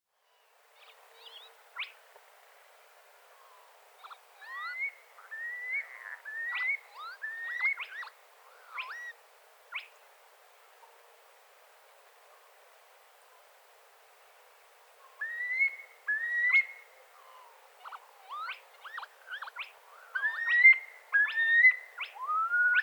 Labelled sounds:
Eurasian Curlew (Numenius arquata)
- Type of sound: flight call, song
- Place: Gmina Szreńsk (near Przychód), Mława County, Masovian Voivodeship, Poland
- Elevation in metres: 110
- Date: 2014-05-03 21:30
- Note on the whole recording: At night, a bird in flight over the meadows